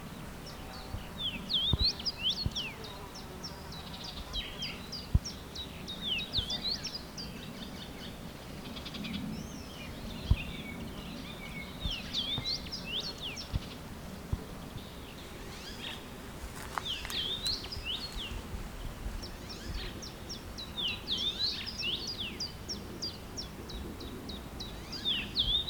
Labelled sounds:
Common Rosefinch (Carpodacus erythrinus)
- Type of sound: song
- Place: Gedser, Frisenfelt pond, Denmark
- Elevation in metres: 8
- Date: 2010-06-06 13:11
- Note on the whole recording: Female like bird - brown plumage - in the field second year birds can be impossible to set gender correctly. The atypical (but still within the range of the species) can be an immature (second year male) or possible a female